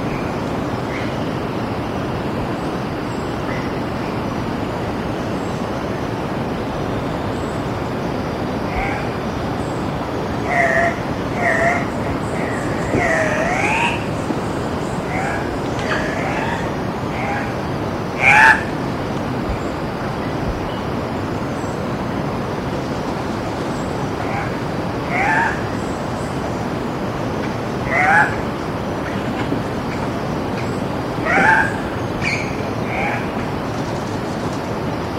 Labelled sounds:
Andean Cock-of-the-rock (Rupicola peruvianus)
- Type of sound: calling at lek